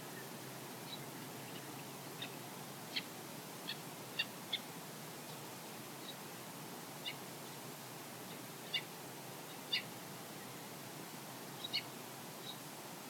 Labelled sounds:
Eurasian Tree Sparrow (Passer montanus)